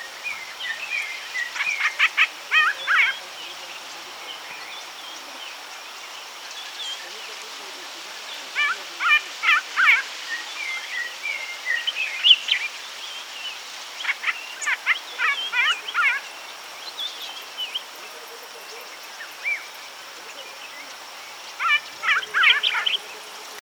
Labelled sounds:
Yellow-bellied Greenbul (Chlorocichla flaviventris)
- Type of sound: song